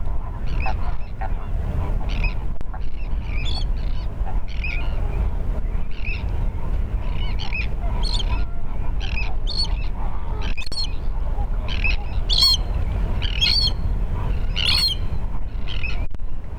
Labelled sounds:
Sandwich Tern (Thalasseus sandvicensis)
- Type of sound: begging call, flight call
- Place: Mas d'Agon, Camargue, France
- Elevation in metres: 0
- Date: 2023-07-25 09:00
- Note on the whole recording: adult with juv